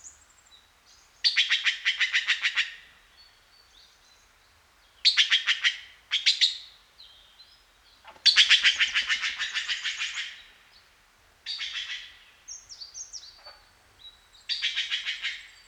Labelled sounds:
Yellow-billed Blue Magpie (Urocissa flavirostris)
- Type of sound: call